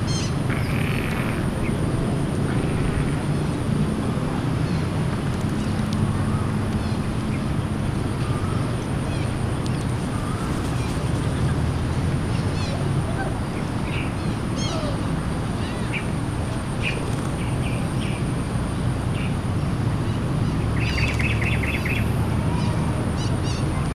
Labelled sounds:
Milky Stork (Mycteria cinerea)
- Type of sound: call